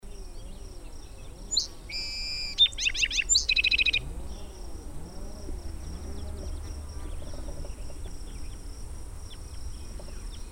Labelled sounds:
Song Sparrow (Melospiza melodia)
- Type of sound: song
- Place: Carman Valley, Sierra County, California, United States
- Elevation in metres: 1500
- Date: 2000-06-14 08:44
- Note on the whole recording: Song Sparrow seen immediately after nearby